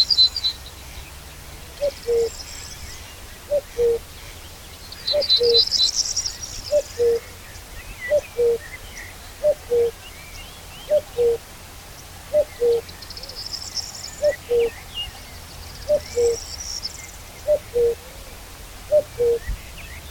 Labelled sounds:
Common Cuckoo (Cuculus canorus)
- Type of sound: song